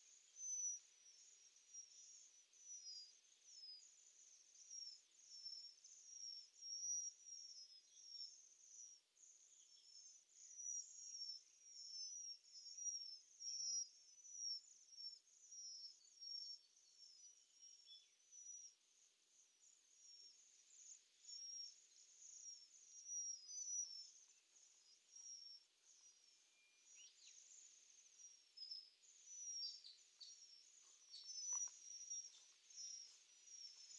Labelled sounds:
Japanese Waxwing (Bombycilla japonica)
- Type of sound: call